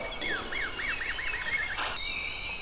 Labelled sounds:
Amazonian Barred Woodcreeper (Dendrocolaptes certhia)
- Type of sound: call
- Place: Presidente Figueiredo area, Amazonas, Brazil
- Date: 2006-07-18 06:00
- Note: ID certainty 100%. (Archiv. tape 391 side B track 42 seq. A)